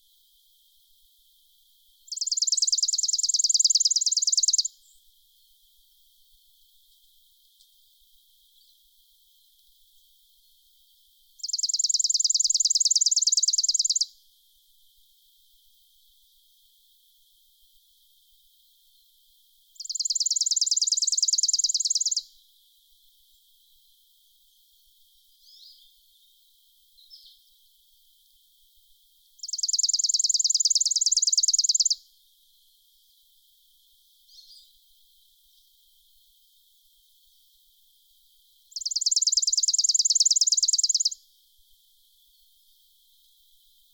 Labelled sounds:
Chipping Sparrow (Spizella passerina)
- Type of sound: song
- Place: Rivière Éternité, Saguenay, Quebec, Canada
- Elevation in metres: 15
- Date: 2007-05-21 07:50